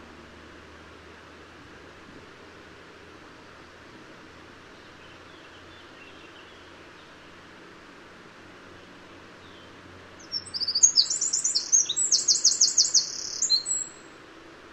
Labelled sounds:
Eurasian Wren (Troglodytes troglodytes)
- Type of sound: song